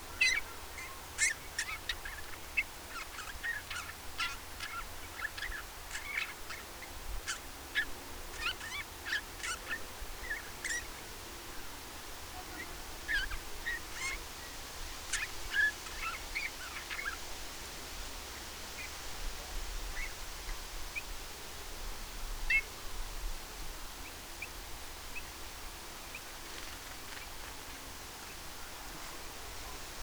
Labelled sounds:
Eurasian Bullfinch (Pyrrhula pyrrhula)